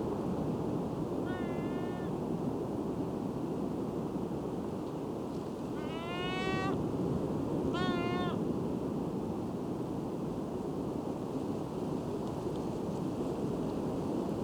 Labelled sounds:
Yellow-legged Gull (Larus michahellis)
- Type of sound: flight call